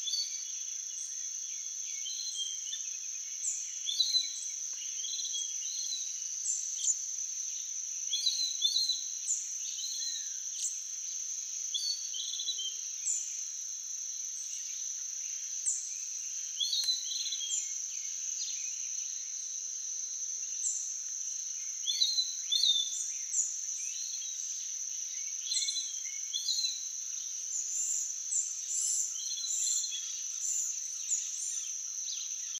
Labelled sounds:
Yellow-olive Flatbill (Tolmomyias sulphurescens)